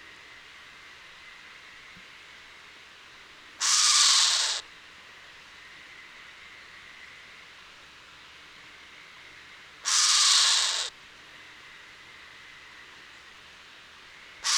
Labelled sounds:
Eastern Screech Owl (Megascops asio)
- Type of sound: call